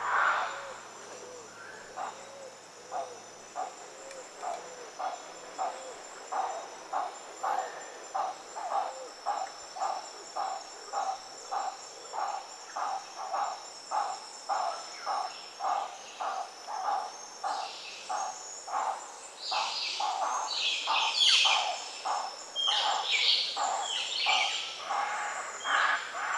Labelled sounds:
Buff-headed Coucal (Centropus milo)
- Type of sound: call